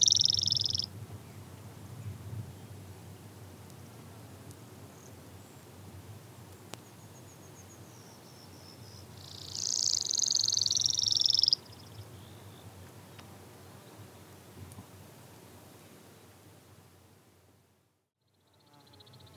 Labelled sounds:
Brewer's Sparrow (Spizella breweri)
- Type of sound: song